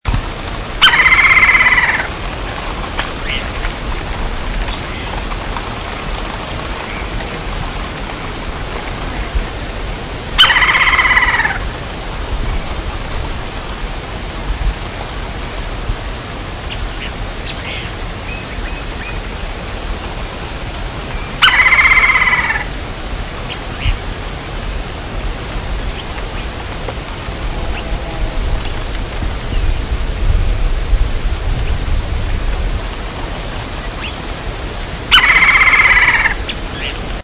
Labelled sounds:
Lineated Woodpecker (Dryocopus lineatus)
- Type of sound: call
- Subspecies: lineatus
- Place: Monte Alegre, state of Pará, Brazil
- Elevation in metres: 0
- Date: 2006-09-24 08:00
- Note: amazonian cerrado